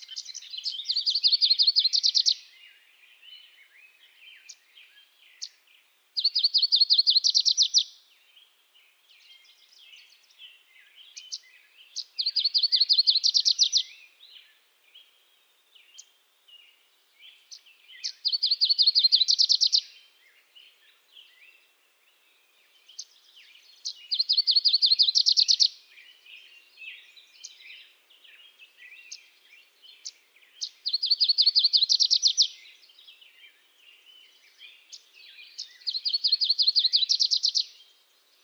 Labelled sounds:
Grace's Warbler (Setophaga graciae)